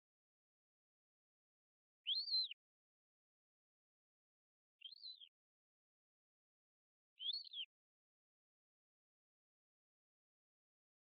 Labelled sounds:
Caspian Tern (Hydroprogne caspia)
- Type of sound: call
- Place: Wistula River near Kozienice, Poland
- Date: 2009-08-14 13:00
- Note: Call of Young bird begging for food the old one an route to south